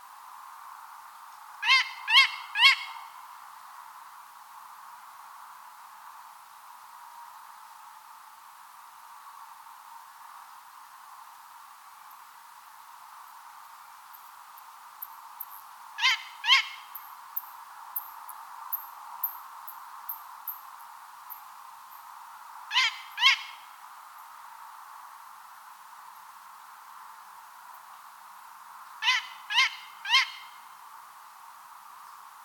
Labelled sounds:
Tawny Owl (Strix aluco)
- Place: Fontaine-le-Comte, Vienne, Nouvelle-Aquitaine, France
- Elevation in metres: 140
- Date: 2020-09-04 22:00
- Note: Zoom F1, mic: Rode NTG4+